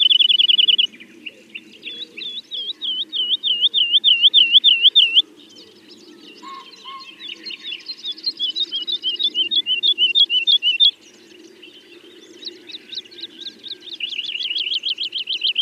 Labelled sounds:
Woodlark (Lullula arborea)
- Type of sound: song